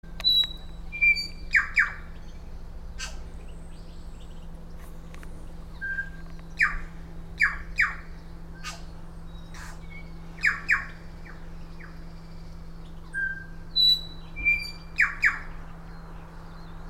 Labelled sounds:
New Zealand Bellbird (Anthornis melanura)
- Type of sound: song
- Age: adult
- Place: Pōhara, Golden Bay, Tasman, New Zealand
- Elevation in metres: 10
- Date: 2014-04-26 07:30
- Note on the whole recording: Bellbird in the trttee in my backyard at Pohara, Golden Bay